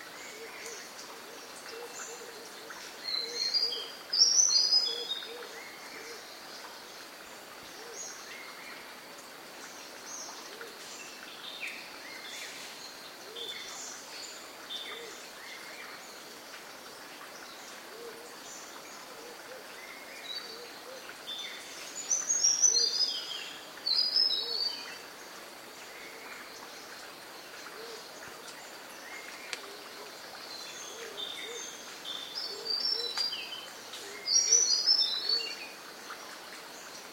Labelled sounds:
Arafura Fantail (Rhipidura dryas)
- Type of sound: song